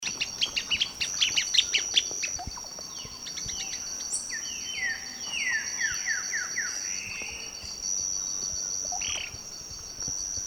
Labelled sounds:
Yellow Tyrannulet (Capsiempis flaveola)
- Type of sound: duet, song
- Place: Portillo, S of Iberia, Madre de Dios, Peru
- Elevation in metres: 300
- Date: 2011-11-18 07:00
- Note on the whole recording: Response to playback from a pair in dying Guadua patch with relatively little overstory. One has worn tail and wings. One bird from this pair was collected